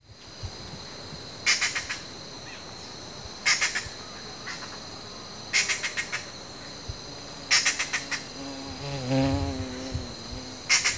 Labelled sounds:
Band-backed Wren (Campylorhynchus zonatus)
- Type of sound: song
- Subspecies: brevirostris
- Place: Cacique Térama Natural reserve, vereda Térama, El Peñón, Cundinamarca, Colombia
- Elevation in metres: 1600
- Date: 2021-05-09 13:15